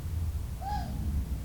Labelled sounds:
Long-eared Owl (Asio otus)
- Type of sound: call
- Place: Wyns, Tytsjerksteradiel, Friesland, Netherlands
- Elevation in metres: 0
- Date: 2019-07-20 04:11